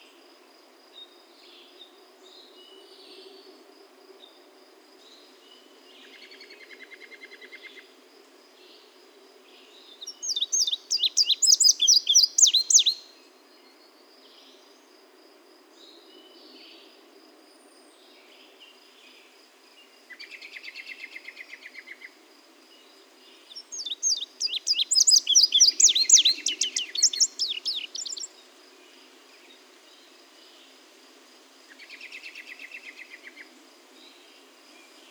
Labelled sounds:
Indigo Bunting (Passerina cyanea)
- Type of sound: song